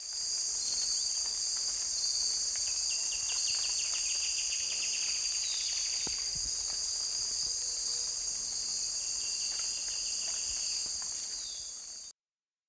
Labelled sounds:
Racket-tailed Coquette (Discosura longicaudus)
- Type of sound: call
- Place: BDFFP, Amazonas state, Brazil
- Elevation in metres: 110